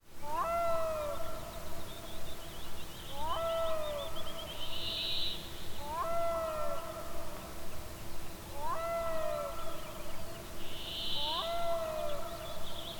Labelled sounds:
Black-throated Loon (Gavia arctica)
- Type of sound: song
- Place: Inari, Pohjois-Lappi, Lapland, Finland
- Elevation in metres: 120
- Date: 2013-07-02 04:00